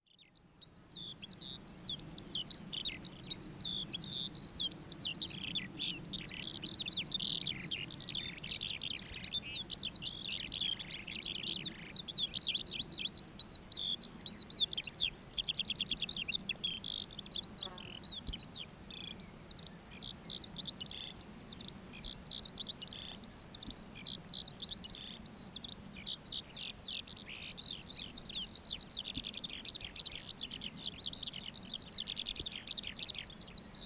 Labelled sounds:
Eurasian Skylark (Alauda arvensis)
- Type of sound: song, song in flight
- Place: Baden-Württemberg (near Eberdingen), Stuttgart, Baden-Württemberg, Germany
- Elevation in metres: 380
- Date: 2017-05-28 09:40